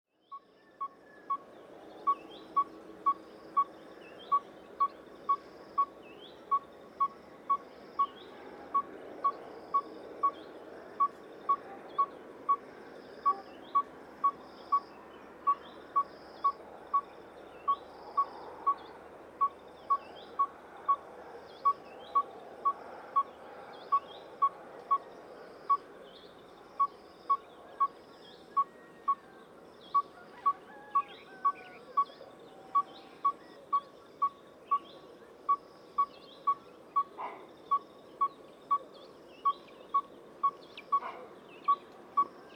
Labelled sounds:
Yellow-rumped Tinkerbird (Pogoniulus bilineatus)
- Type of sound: song
- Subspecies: leucolaimus
- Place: Shai Hills RR, Ghana
- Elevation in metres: 50
- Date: 2017-11-03 07:58